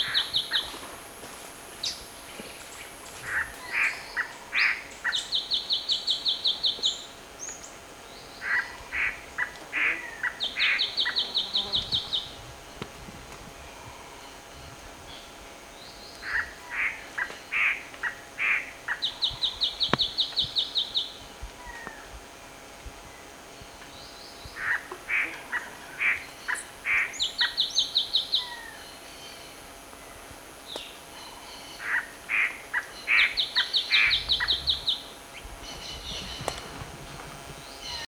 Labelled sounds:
Tropical Gnatcatcher (Polioptila plumbea)
- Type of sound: song
- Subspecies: parvirostris
- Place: Rio Chandless - Parque Estadual Chandless, Manoel Urbano - Acre, Brazil
- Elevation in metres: 180
- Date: 2019-05-07 07:00